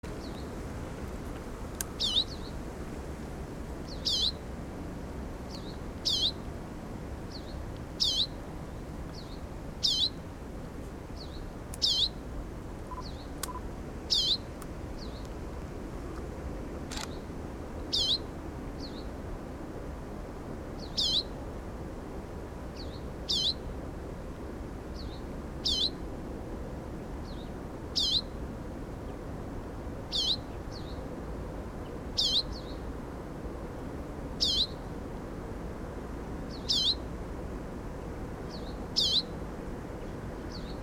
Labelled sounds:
Common Rosefinch (Carpodacus erythrinus)
- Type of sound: begging call
- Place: Botanicheskiy sad (near Cheboksary), Gorod Cheboksary, Chuvashia Republic, Russian Federation
- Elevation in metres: 180
- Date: 2019-06-26 07:00